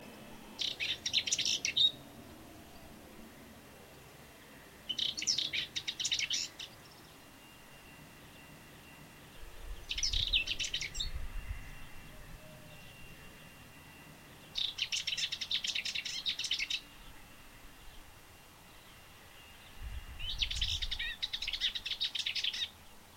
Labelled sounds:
Eastern Subalpine Warbler (Curruca cantillans)
- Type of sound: song
- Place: Fontenebro, Collado Villalba, Madrid, Spain
- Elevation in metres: 980
- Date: 2009-03-23 14:00